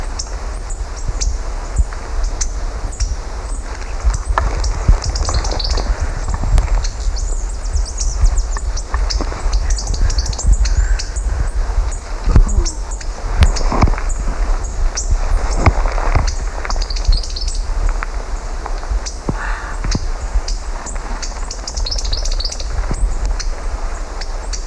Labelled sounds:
Scarlet-bellied Mountain Tanager (Anisognathus igniventris)
- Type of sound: call
- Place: Yanacocha Reserve, Pichincha, Ecuador
- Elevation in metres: 3500
- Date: 1996-11-10
- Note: Partial songs